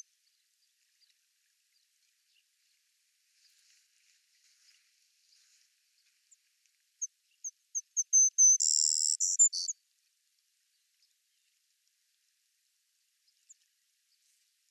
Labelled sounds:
Savannah Sparrow (Passerculus sandwichensis)
- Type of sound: song